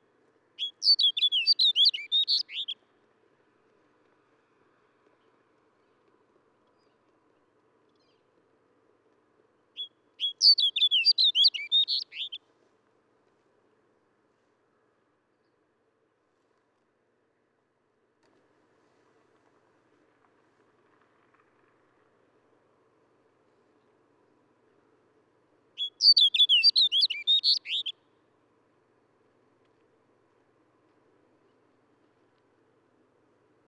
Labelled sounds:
Snow Bunting (Plectrophenax nivalis)